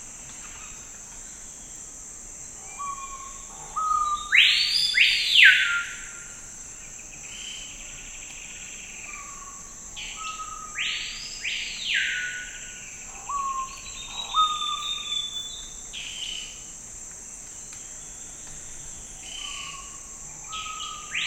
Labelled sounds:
Screaming Piha (Lipaugus vociferans)
- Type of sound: song